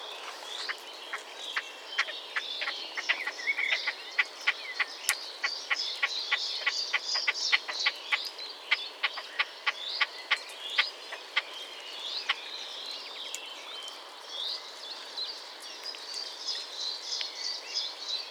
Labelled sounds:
Great Crested Grebe (Podiceps cristatus)
- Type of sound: alarm call
- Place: Les Bréviaires, Yvelines, Île-de-France, France
- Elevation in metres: 170
- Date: 2019-03-30 07:00